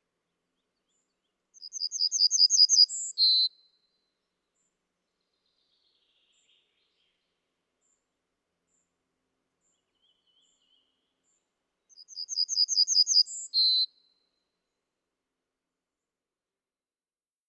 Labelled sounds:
Yellowhammer (Emberiza citrinella)
- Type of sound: song